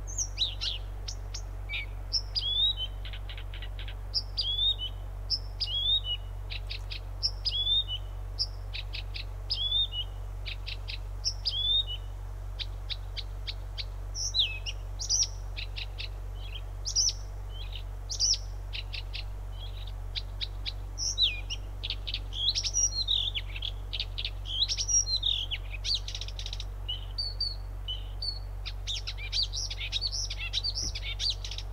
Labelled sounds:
Blyth's Reed Warbler (Acrocephalus dumetorum)